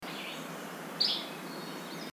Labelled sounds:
Yellow-bellied Flycatcher (Empidonax flaviventris)
- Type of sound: song
- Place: Elsen's Hill, DuPage County, Illinois, United States
- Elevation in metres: 240
- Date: 2017-05-22 05:59